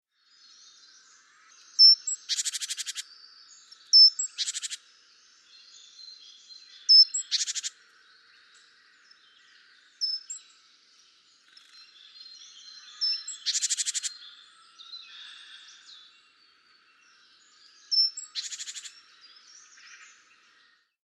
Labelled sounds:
Great Tit (Parus major)
- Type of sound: alarm call
- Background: (Achtergrond: Zwarte Kraai)
- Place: Makegembos, Munte, Oost-Vlaanderen, Belgium
- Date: 2007-04-22 08:15